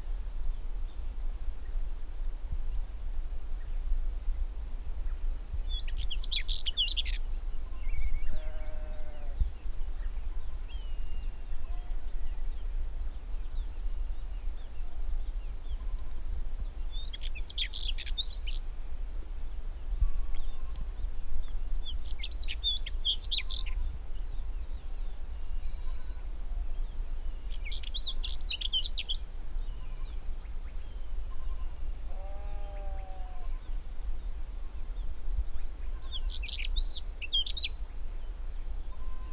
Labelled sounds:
African Stonechat (Saxicola torquatus)
- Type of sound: song